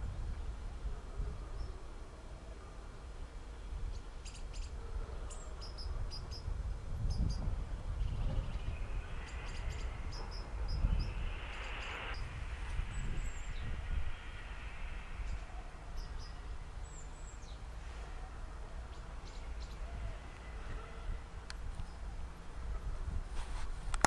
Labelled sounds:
Great Tit (Parus major)